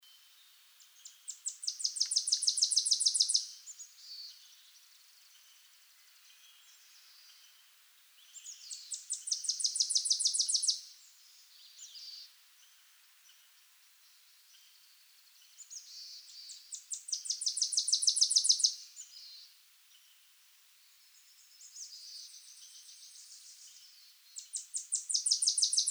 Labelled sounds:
Tennessee Warbler (Leiothlypis peregrina)
- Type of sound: song
- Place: Pipeline Mainline Road, Fort Nelson, British Columbia, Canada
- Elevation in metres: 300
- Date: 2014-06-17 07:28
- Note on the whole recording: Individual No 1 recorded here today; singing a very simple song type